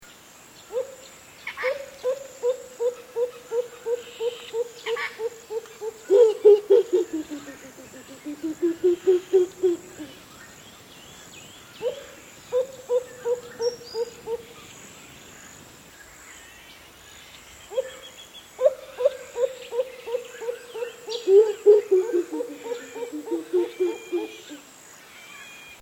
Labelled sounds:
Pheasant Coucal (Centropus phasianinus)
- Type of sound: duet, song
- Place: Bundilla Waterhole, nth. Hell's Gate, NT, Australia
- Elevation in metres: 3
- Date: 1993-07-31 09:49
- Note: duet from a pair in undergrowth